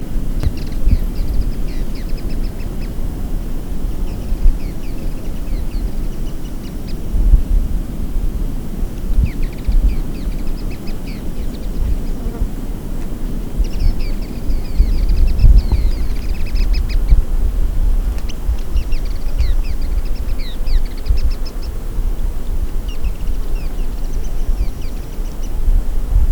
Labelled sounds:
Spot-fronted Swift (Cypseloides cherriei)
- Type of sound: call, flight call, song
- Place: RNA Arrierito Antioqueño, Anorí, Antioquia, Colombia
- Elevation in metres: 1700
- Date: 2014-08-28 12:30
- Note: A small flock flying over subtropical forest